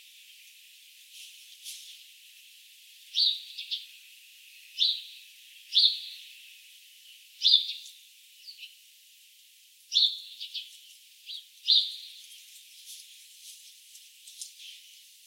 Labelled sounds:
House Sparrow (Passer domesticus)
- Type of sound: call